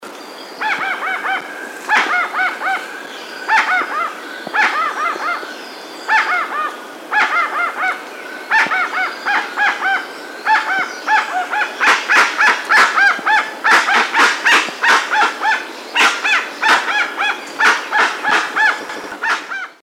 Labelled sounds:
Dusky-legged Guan (Penelope obscura)
- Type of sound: call
- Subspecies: bronzina
- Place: Itatiaia National Park. Rio Maromba trail, Brazil
- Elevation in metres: 1150
- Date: 1996-11-02 06:30
- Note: At first light in hotel garden